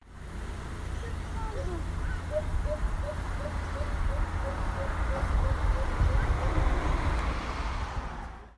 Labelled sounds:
Pheasant Coucal (Centropus phasianinus)
- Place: Shand St at Sicklefield Rd, stop 31 (near Enoggera), Brisbane City, Queensland, Australia
- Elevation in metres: 20
- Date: 2021-01-11 17:30
- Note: Hello everyone, my first try at this wonderful website I always used as a discreet listener only. This bird has been eluding us for weeks now, and I was finally able to record it despite the sadly omnipresent rumor of the road. I even saw it: black, long tail. Could it be a brush turkey? something else? Hope I find out thanks to the community. SAME BIRD, FILE #2